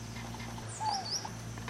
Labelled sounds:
Solitary Sandpiper (Tringa solitaria)
- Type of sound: flight call
- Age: adult
- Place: Feliz Natal, Mato Grosso, Brazil
- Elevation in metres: 340
- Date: 2023-02-22 8:36
- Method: in the hand